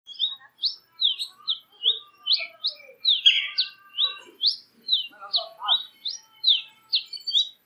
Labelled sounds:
Yellow-billed Cardinal (Paroaria capitata)
- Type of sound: song
- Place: Pousada Piuval, Transpantaneira km 12, Poconé, MT, Brazil
- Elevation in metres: 120
- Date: 2017-10-14 16:52